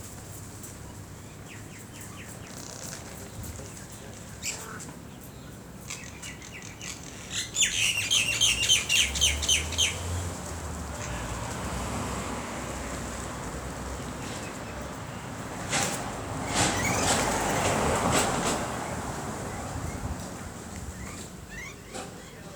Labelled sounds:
Australian White Ibis (Threskiornis molucca)
- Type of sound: call